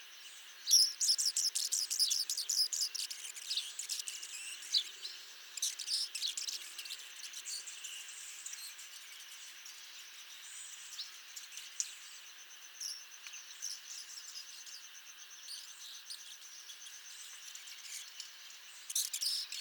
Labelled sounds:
Sparkling-tailed Woodstar (Tilmatura dupontii)
- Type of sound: subsong